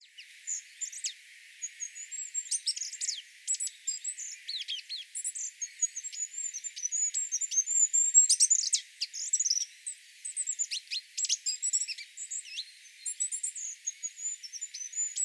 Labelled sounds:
Goldcrest (Regulus regulus)
- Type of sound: alarm call, call, song
- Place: Fiskarsinmäki, Lasilaakso, Espoo, Uusimaa, Finland
- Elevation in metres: 0
- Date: 2017-03-22 14:33